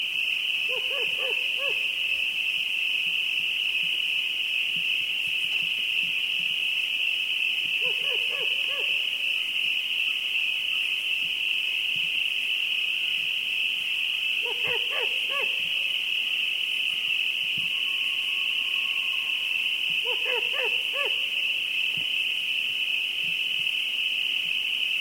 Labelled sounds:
Great Horned Owl (Bubo virginianus)
- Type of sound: call
- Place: Three Points, Angeles National Forest, Los Angeles County, California, United States
- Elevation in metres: 1800
- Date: 2014-09-12 21:32